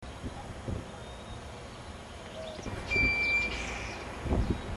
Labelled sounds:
Whistling Heron (Syrigma sibilatrix)
- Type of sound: call
- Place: Minas, Uruguay
- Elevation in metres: 00
- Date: 2006-09-28 8:00